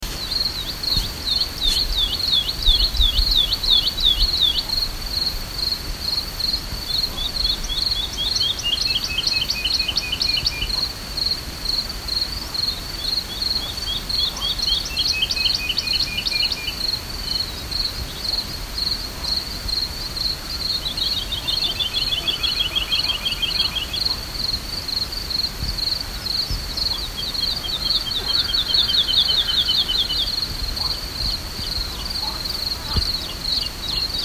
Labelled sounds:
Woodlark (Lullula arborea)
- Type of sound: song
- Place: Razëm, Malësi e Madhe, Qarku i Shkodrës, Albania
- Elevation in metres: 1000
- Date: 2023-06-13 21:30